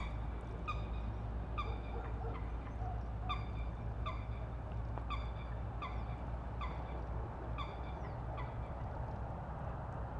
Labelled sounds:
Eurasian Coot (Fulica atra)
- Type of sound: call
- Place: Mykolaiv, Mykolaivs'kyi district, Lviv Oblast, Ukraine
- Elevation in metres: 280
- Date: 2023-03-09 06:00